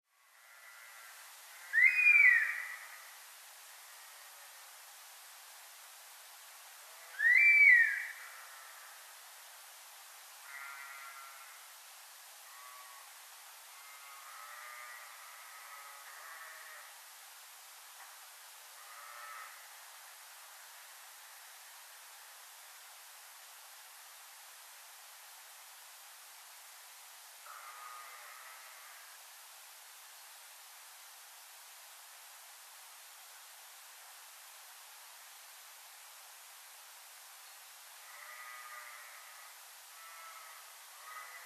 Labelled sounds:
Greater Spotted Eagle (Clanga clanga)
- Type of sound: call, song
- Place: Kose vald, Harjumaa, Estonia
- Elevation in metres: 80
- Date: 2017-04-16 10:33
- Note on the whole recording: In nesting area. Not seen. "That kind of voice GSE makes if some predator in its territory (White-tailed Eagle. Golden Eagle, Eagle Owl for example). In case of human near nest it is not used as much as [I] remember." Urmas Sellis (Eagle Club). Recorded from webcam Greater spotted eagle (Konnakotkas), Kose vald, Harjumaa, Estonia